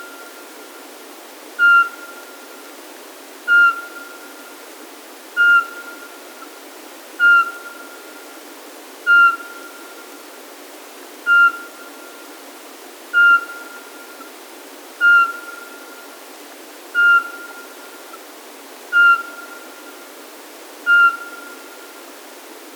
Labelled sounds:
Eurasian Pygmy Owl (Glaucidium passerinum)
- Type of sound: song